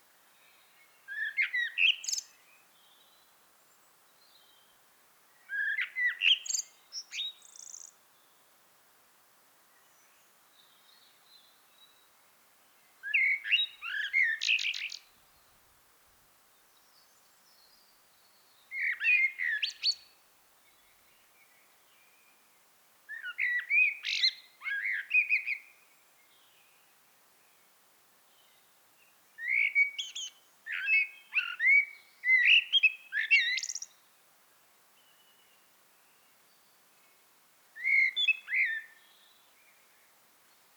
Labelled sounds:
Common Blackbird (Turdus merula)
- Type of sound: song